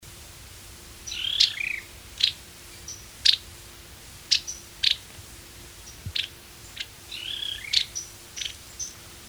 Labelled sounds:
Speckle-breasted Wren (Pheugopedius sclateri)
- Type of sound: call
- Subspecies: paucimaculatus
- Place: El Oro: El Cubo, Arenillas Ecological Reserve, Ecuador
- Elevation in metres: 30
- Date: 2002-08-04